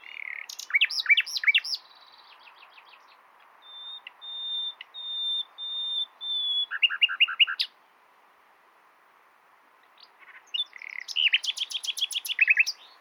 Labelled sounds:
Common Nightingale (Luscinia megarhynchos)
- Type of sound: song